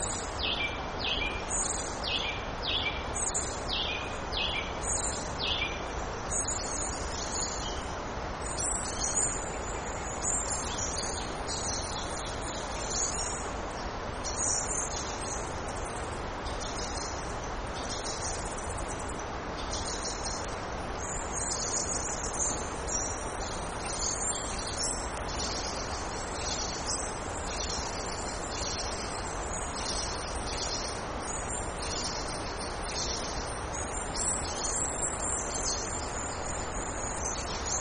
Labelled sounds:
Ochre-breasted Tanager (Chlorothraupis stolzmanni)